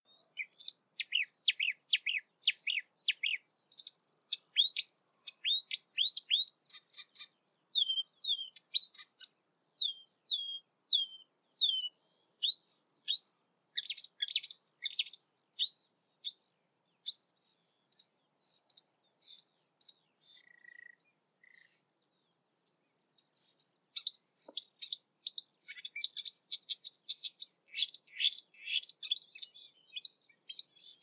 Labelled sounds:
Marsh Warbler (Acrocephalus palustris)
- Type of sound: song
- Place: Dahme-Spreewald (near Bestensee), Brandenburg, Germany
- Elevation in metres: 40
- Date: 2022-05-23 05:34